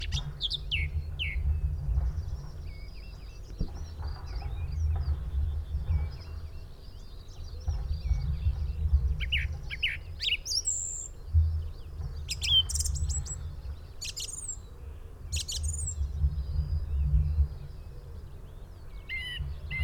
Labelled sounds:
Song Thrush (Turdus philomelos)
- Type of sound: song
- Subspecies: clarkei
- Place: Ryedale District (near Weaverthorpe), North Yorkshire, England, United Kingdom
- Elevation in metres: 100
- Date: 2018-03-07 07:50